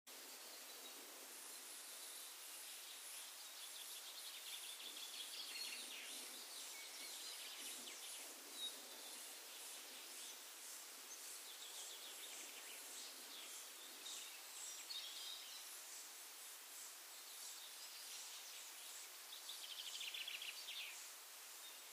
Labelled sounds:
Common Redstart (Phoenicurus phoenicurus)
- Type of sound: begging call
- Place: dehesa san francisco, santa olalla del cala, huelva, andalucía, Spain
- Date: 2016-05-21